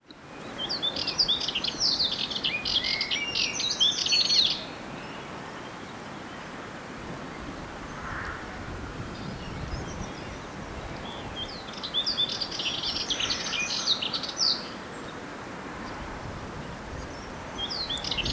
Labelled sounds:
Sardinian Warbler (Curruca melanocephala)
- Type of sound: song
- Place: Lagoa da Aldeia Nova, Vila Real de Santo António, Faro, Portugal
- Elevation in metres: 0
- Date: 2022-04-01 09:18